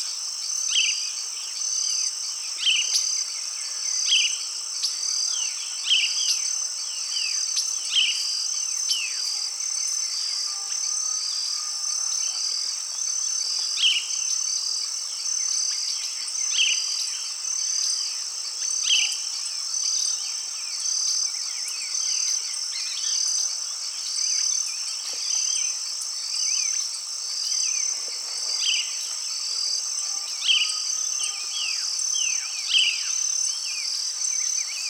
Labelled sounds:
Boat-billed Flycatcher (Megarynchus pitangua)
- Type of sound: dawn song